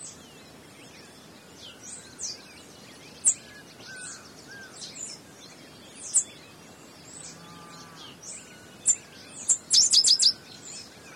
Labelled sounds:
Pale-headed Brushfinch (Atlapetes pallidiceps)
- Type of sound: subsong